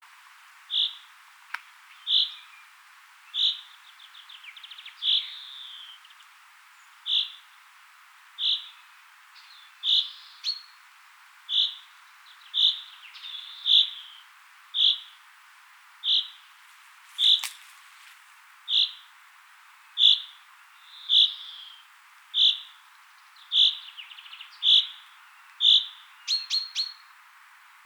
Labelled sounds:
Common Chaffinch (Fringilla coelebs)
- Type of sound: call
- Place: Gmina Stupsk (near Stupsk), Mława County, Masovian Voivodeship, Poland
- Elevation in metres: 110
- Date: 2013-07-16 13:00
- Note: Habitat: farmland - a small coniferous forest